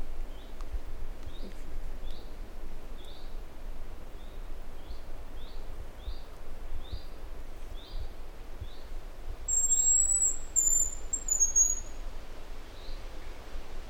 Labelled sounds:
Hazel Grouse (Tetrastes bonasia)
- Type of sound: song